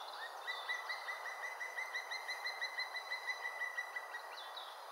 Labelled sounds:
Black Woodpecker (Dryocopus martius)
- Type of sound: call
- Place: De Bilt, De Bilt, Utrecht, Netherlands
- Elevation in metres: 10
- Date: 2024-02-20 13:56